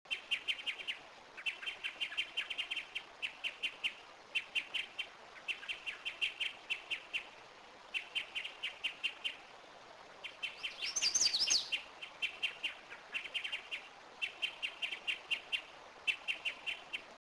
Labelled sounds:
Red Crossbill (Loxia curvirostra)
- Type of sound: call, song
- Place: Rose Canyon Campground, Mount Lemmon, Arizona, United States
- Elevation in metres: 2100
- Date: 2014-04-28 07:30